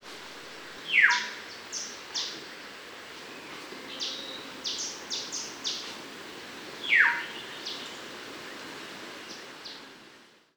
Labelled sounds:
Black-hooded Oriole (Oriolus xanthornus)
- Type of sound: call
- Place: Cat Tien National Park, Cochinchina, Vietnam
- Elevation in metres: 70
- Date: 2013-01-01 09:34